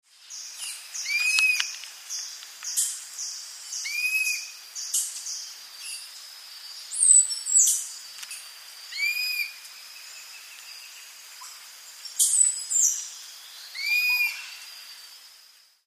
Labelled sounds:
Dusky-capped Flycatcher (Myiarchus tuberculifer)
- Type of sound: call
- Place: Rancho Naturalista, Costa Rica
- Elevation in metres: 950
- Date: 2016-09-22 06:00
- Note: High-pass filter used. Recorded at the moth light in forested area